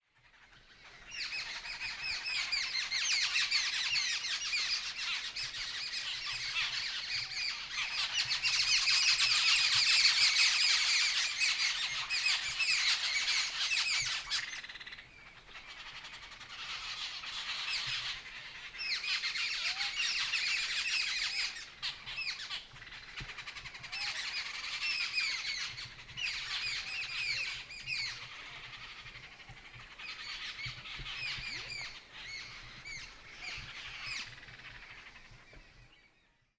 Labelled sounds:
Jungle Babbler (Argya striata)
- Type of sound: call
- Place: Sirohi, Rajasthan, India
- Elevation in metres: 1200
- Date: 2020-02-10 18:00
- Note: Flock calls as group chased each other though scrubby forest by track prior to roosting